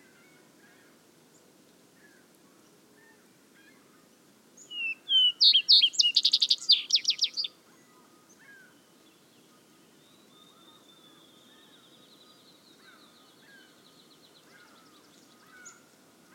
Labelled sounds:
Vesper Sparrow (Pooecetes gramineus)
- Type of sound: song